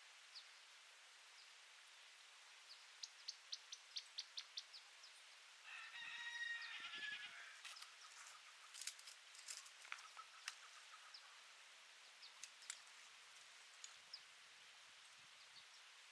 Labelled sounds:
White-throated Tyrannulet (Mecocerculus leucophrys)
- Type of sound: call